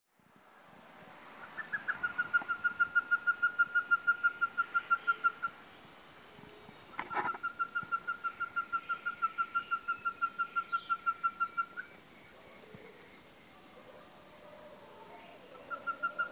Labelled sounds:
Pacific Pygmy Owl (Glaucidium peruanum)
- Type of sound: song
- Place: Alamala, Catamayo, Loja, Ecuador
- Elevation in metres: 1600
- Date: 2018-07-07 07:30